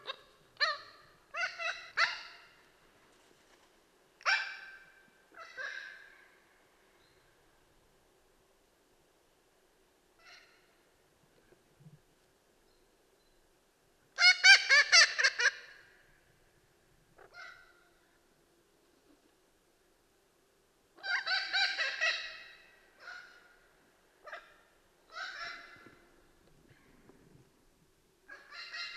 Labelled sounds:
Thick-billed Parrot (Rhynchopsitta pachyrhyncha)
- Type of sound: call